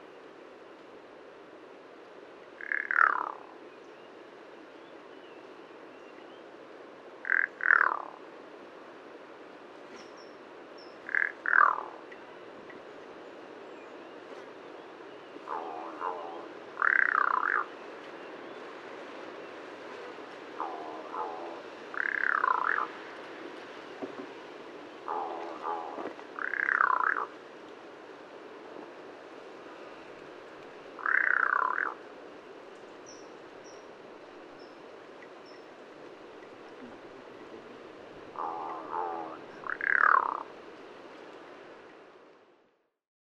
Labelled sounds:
Indian Jungle Crow (Corvus culminatus)
- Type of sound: call